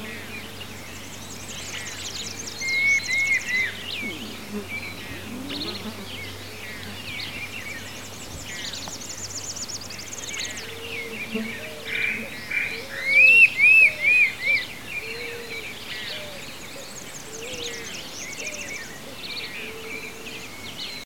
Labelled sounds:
Red-billed Scythebill (Campylorhamphus trochilirostris)
- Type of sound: song